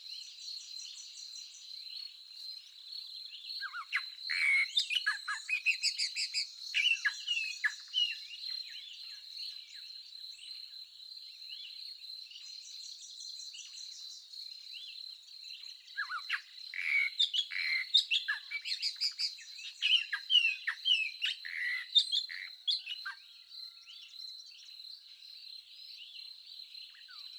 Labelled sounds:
Blue Mockingbird (Melanotis caerulescens)